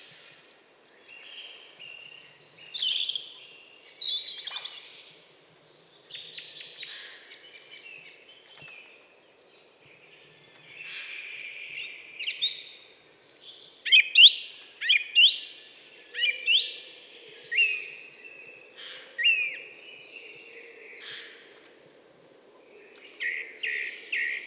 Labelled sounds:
Eurasian Jay (Garrulus glandarius)